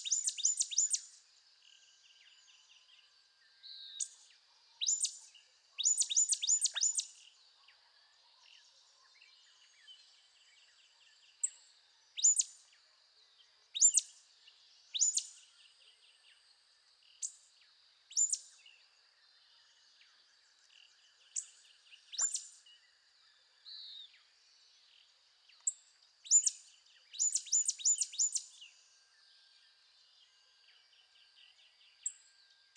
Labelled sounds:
Bridled Sparrow (Peucaea mystacalis)
- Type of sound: song